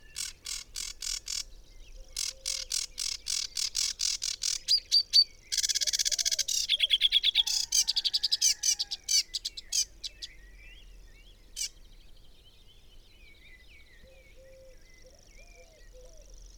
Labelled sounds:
Sedge Warbler (Acrocephalus schoenobaenus)
- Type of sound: song
- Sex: male
- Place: Dervaig, Argyll and Bute, Scotland, United Kingdom
- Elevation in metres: 0
- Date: 2011-05-02 06:50
- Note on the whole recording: Sedge warbler song ... not filtered ... parabolic